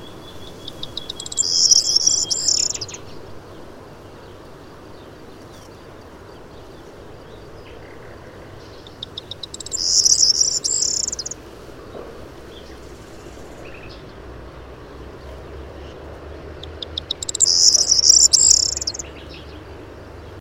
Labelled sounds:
Corn Bunting (Emberiza calandra)
- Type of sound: song